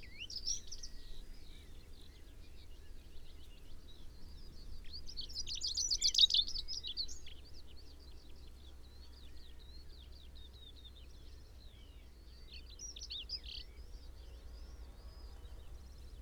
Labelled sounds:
Common Chaffinch (Fringilla coelebs)
- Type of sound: song